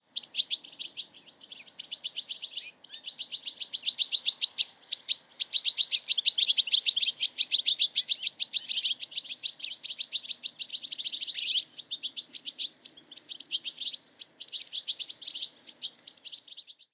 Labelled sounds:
European Goldfinch (Carduelis carduelis)
- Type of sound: call
- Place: Umeå stad, Västerbottens län, Sweden
- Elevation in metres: 10
- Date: 2021-08-28 11:00